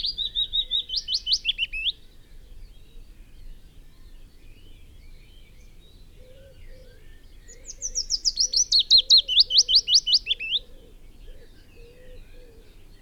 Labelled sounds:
Willow Warbler (Phylloscopus trochilus)
- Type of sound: song